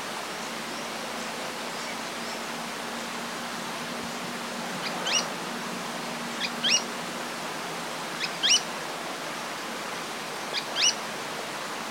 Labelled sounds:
Azara's Spinetail (Synallaxis azarae)
- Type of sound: song